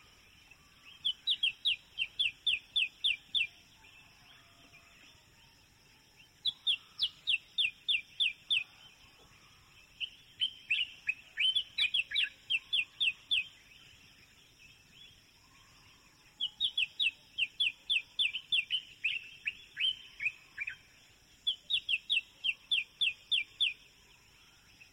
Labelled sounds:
Splendid Sunbird (Cinnyris coccinigastrus)
- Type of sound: song